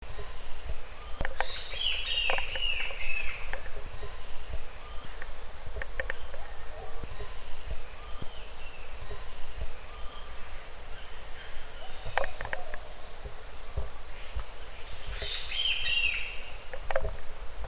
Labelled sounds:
White-bellied Parrot (Pionites leucogaster)
- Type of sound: call
- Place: Ramal Seringal Cachoeira, Xapuri, Acre, Brazil
- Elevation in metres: 260
- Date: 2013-06-23 09:00